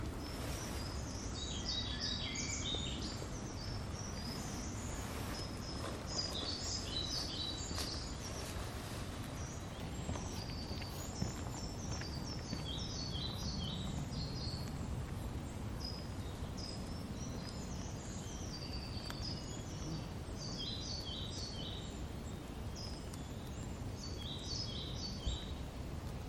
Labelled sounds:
European Pied Flycatcher (Ficedula hypoleuca)
- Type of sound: song
- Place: Region Hannover (near Uetze), Niedersachsen, Germany
- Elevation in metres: 70
- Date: 2021-05-22 14:45
- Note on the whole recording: Tascam DR-05X – recording modified (-4DB) due to strong wind. Recorded in dense forest with old oak trees